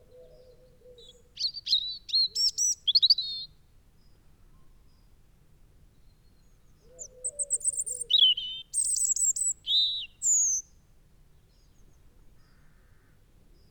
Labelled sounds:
European Robin (Erithacus rubecula)
- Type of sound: song